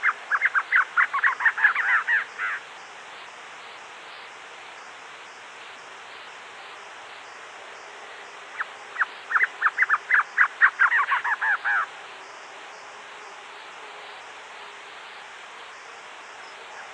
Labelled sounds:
Silvery-cheeked Antshrike (Sakesphorus cristatus)